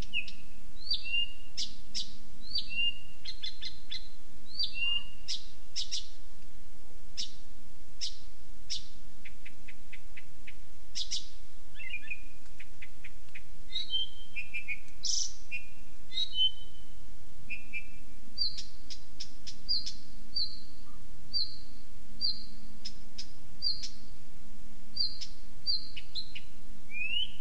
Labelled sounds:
Blyth's Reed Warbler (Acrocephalus dumetorum)
- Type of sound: song